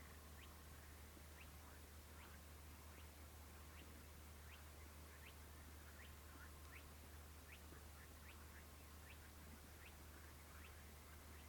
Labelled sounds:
Spotted Crake (Porzana porzana)
- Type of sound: song